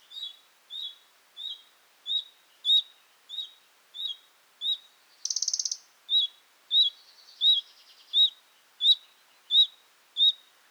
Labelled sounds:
Red-breasted Flycatcher (Ficedula parva)
- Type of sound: call